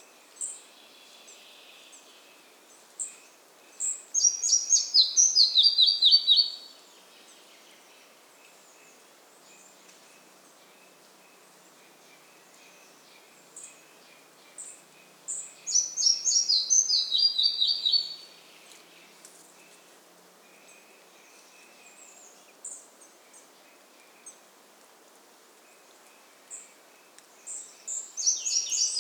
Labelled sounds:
Red-breasted Flycatcher (Ficedula parva)
- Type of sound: song